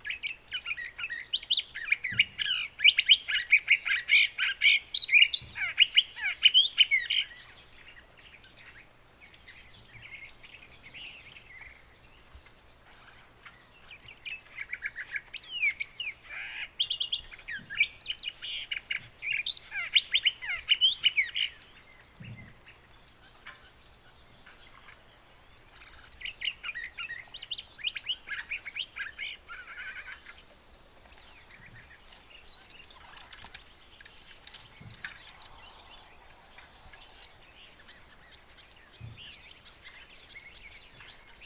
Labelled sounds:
Curve-billed Thrasher (Toxostoma curvirostre)
- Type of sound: song